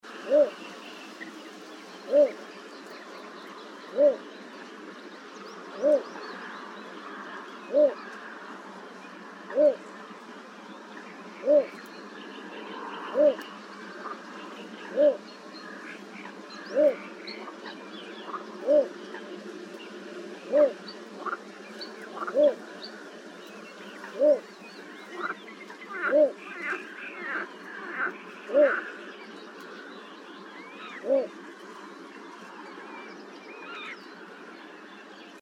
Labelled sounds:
Little Bittern (Ixobrychus minutus)
- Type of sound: song
- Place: Schengen, Remich, Grevenmacher, Luxembourg
- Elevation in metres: 140
- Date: 2014-05-31 08:30